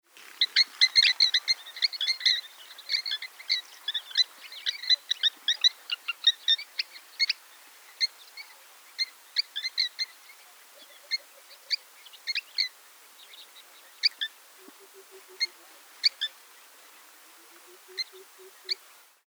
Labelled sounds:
Quailfinch (Ortygospiza atricollis)
- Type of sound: call, flight call
- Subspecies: muelleri
- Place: Chikuni, Bangweulu, Zambia
- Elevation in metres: 1200
- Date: 2020-07-22